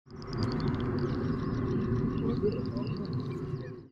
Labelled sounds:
Great Snipe (Gallinago media)
- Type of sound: song
- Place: Uppsala, Uppsala, Uppsala län, Sweden
- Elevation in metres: 0
- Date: 2018-05-08 21:45